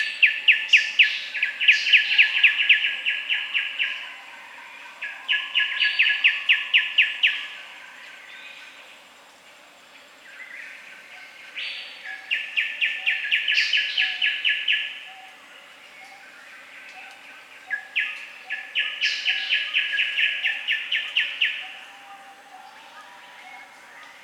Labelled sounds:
Pin-striped Tit-Babbler (Mixornis gularis)